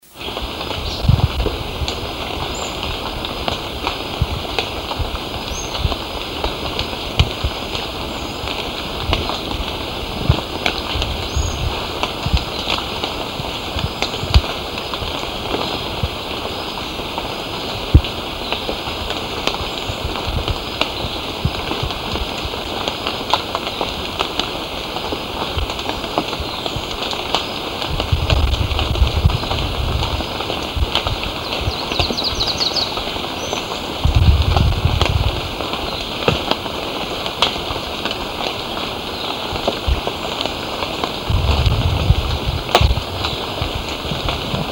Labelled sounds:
Scarlet-breasted Fruiteater (Pipreola frontalis)
- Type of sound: call
- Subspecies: squamipectus
- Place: Morona-Santiago: w-slope Cord. de Cutucú, Ecuador
- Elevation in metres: 1630
- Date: 2002-08-17 12:00